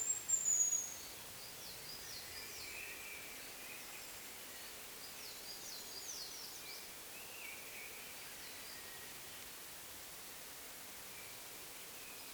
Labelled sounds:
Hazel Grouse (Tetrastes bonasia)
- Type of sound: song